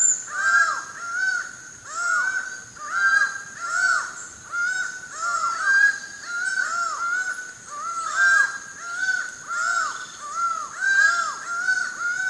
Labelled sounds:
Laughing Falcon (Herpetotheres cachinnans)
- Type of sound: song